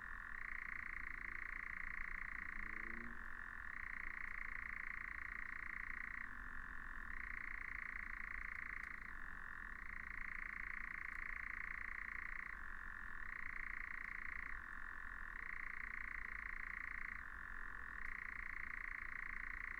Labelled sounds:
European Nightjar (Caprimulgus europaeus)